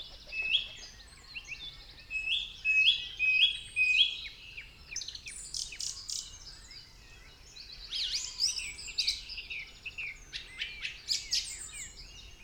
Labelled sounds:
Song Thrush (Turdus philomelos)
- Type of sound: song